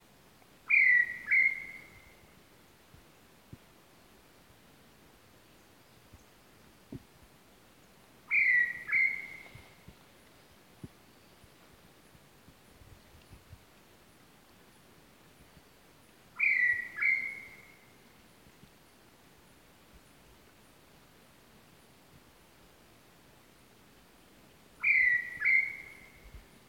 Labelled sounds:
Brown Tinamou (Crypturellus obsoletus)
- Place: Bosque Shollet, Pasco, Peru
- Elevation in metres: 2400
- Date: 2021-06-25 12:00